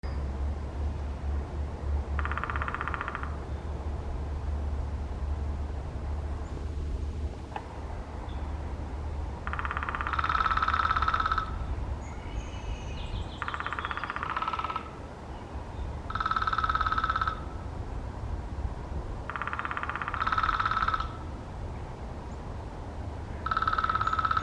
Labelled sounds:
Downy Woodpecker (Dryobates pubescens)
- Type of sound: drumming
- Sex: female, male
- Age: adult
- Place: Kingfisher Point Natural Area (near Fort Collins), Larimer County, Colorado, United States
- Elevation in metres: 1500
- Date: 2020-03-26 10:30
- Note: Female and male parallel drumming. 15 yards apart